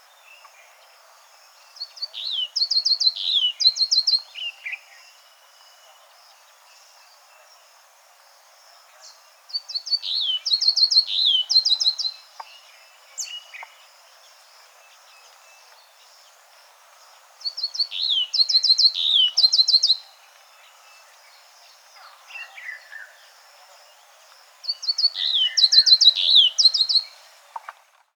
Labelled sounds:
Golden-breasted Bunting (Emberiza flaviventris)
- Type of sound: song